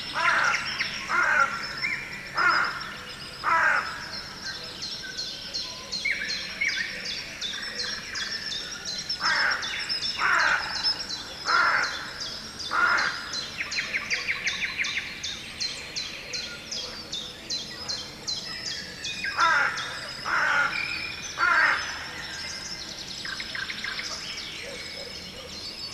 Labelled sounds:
Common Chiffchaff (Phylloscopus collybita)
- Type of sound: song